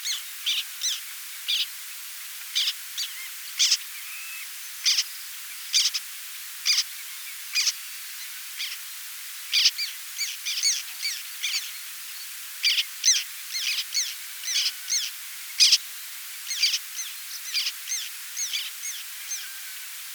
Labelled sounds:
Black Tern (Chlidonias niger)
- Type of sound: call, flight call
- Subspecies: surinamensis
- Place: Salina, Sinaloa, Mexico
- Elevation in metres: 0
- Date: 2020-06-19 09:00